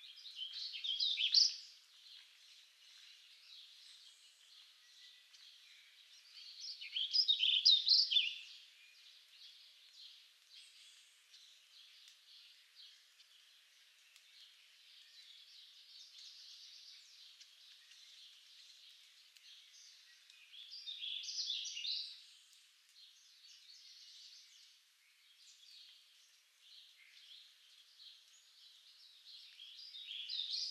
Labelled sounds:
Warbling Vireo (Vireo gilvus)
- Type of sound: song